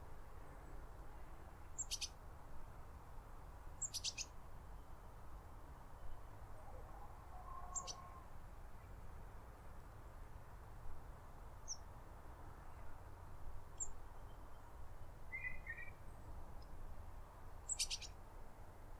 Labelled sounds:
Eurasian Blue Tit (Cyanistes caeruleus)
- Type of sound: call
- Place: Geel, Antwerpen, Vlaanderen, Belgium
- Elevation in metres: 10
- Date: 2017-01-08 16:40